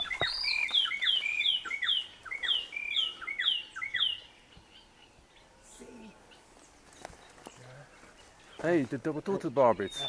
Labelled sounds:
White-browed Robin-Chat (Cossypha heuglini)
- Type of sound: song
- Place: Lake Mburo National Park, Uganda
- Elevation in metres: 1300
- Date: 2013-02-16 08:00